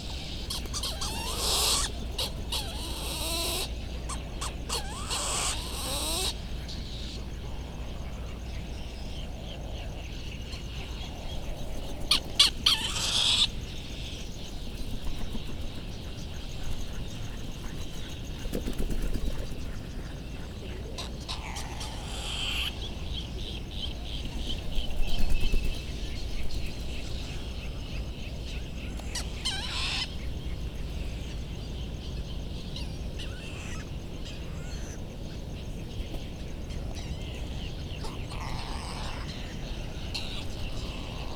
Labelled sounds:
Bonin Petrel (Pterodroma hypoleuca)